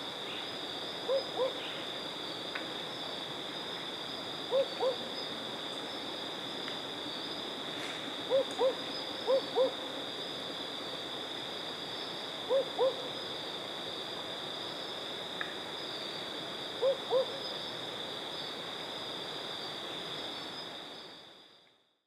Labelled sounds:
Barking Owl (Ninox connivens)
- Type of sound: song